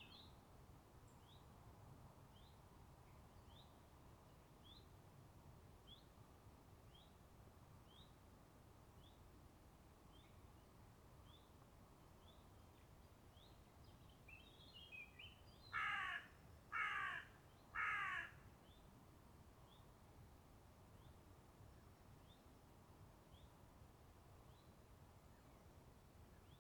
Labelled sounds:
Carrion Crow (Corvus corone)
- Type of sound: call